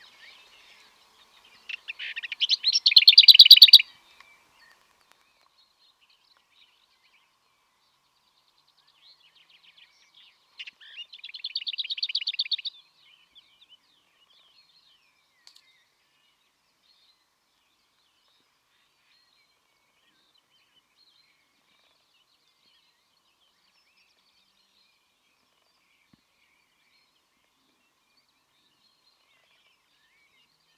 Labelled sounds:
Lesser Whitethroat (Curruca curruca)
- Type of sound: song, song with introductory notes
- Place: Parc naturel régional du Vercors (near Lans-en-Vercors), Isere, Auvergne-Rhône-Alpes, France
- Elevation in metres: 1700
- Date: 2022-05-26 07:00